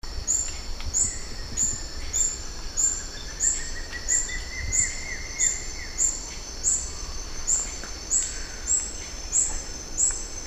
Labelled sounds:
Needle-billed Hermit (Phaethornis philippii)
- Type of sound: call
- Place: Itaituba, Para, Brazil
- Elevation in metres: 150
- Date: 2013-08-15 11:30